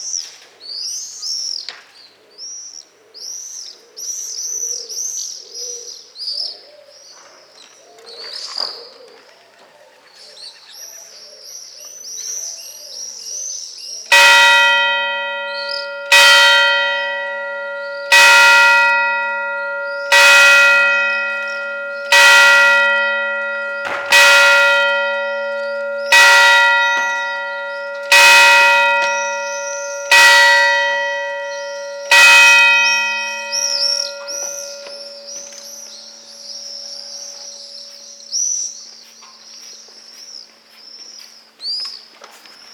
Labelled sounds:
Common Swift (Apus apus)